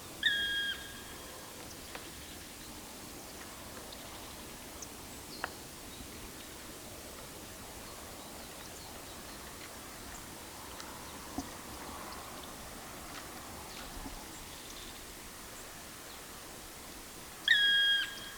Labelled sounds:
Black Woodpecker (Dryocopus martius)